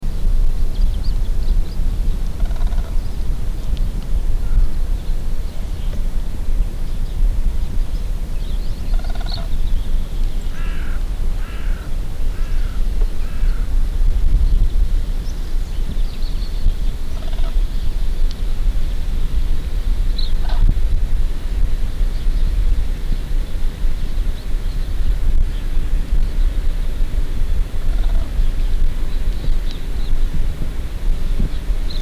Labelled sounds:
Common Crane (Grus grus)
- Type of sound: call
- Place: Solférino, Landes, Aquitaine, France
- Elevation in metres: 90
- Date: 2013-10-26 12:00